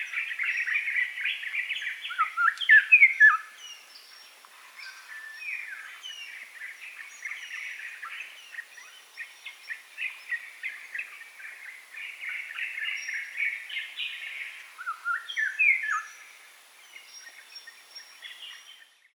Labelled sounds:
Rwenzori Hill Babbler (Sylvia atriceps)
- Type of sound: song